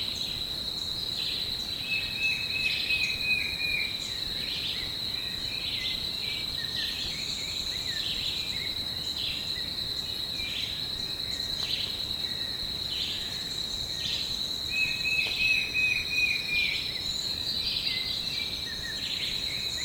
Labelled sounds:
White-shouldered Fire-eye (Pyriglena leucoptera)
- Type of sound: song